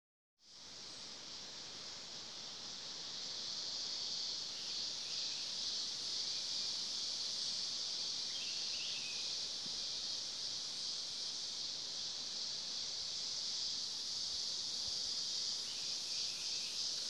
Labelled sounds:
Araripe Manakin (Antilophia bokermanni)
- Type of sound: song
- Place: Sítio Serra do Mato, Missão Velha, Ceará, Brazil
- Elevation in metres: 800
- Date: 2018-12-11 12:30